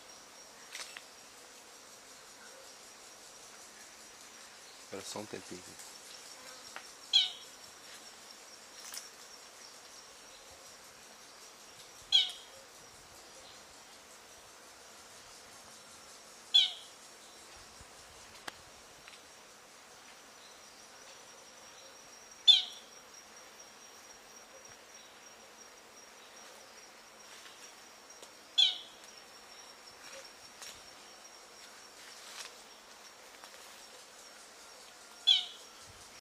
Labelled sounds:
Kinglet Manakin (Machaeropterus regulus)
- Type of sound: call